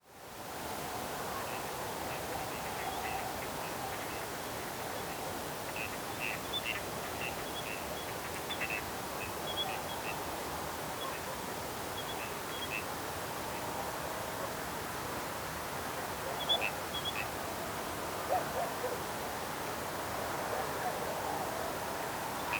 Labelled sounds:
Gadwall (Mareca strepera)
- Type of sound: flight call
- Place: Castro Marim, Castro Marim, Faro, Portugal
- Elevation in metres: 30
- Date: 2021-03-04 06:07